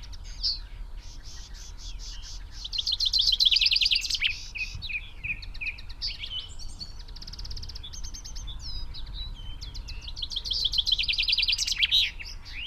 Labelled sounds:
Common Chaffinch (Fringilla coelebs)
- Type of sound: song